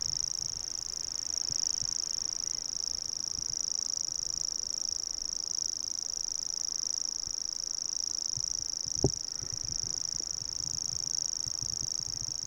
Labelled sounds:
Common Grasshopper Warbler (Locustella naevia)
- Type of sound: song